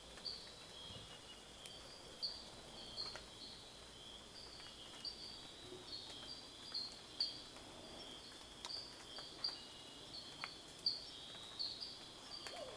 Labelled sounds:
Mottled Owl (Strix virgata)
- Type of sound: call